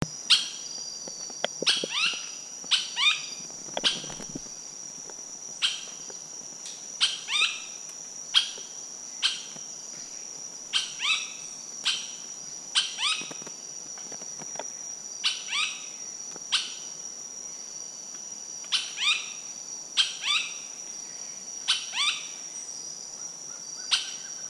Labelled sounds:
Pernambuco Foliage-gleaner (Automolus lammi)
- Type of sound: call
- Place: Itanagra, Bahia, Brazil
- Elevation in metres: 50
- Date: 2014-03-26 06:00